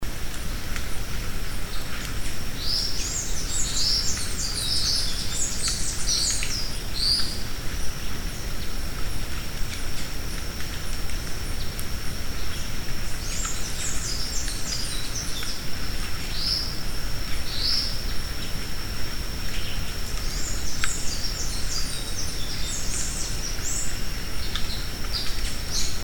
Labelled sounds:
Palm Tanager (Thraupis palmarum)
- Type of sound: song
- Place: Praia do Felix, Ubatuba, Sao Paulo, Brazil
- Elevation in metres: 2
- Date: 2004-02-16 06:27